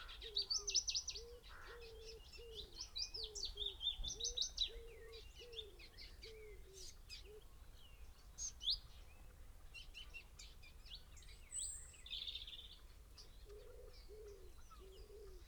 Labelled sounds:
Willow Warbler (Phylloscopus trochilus)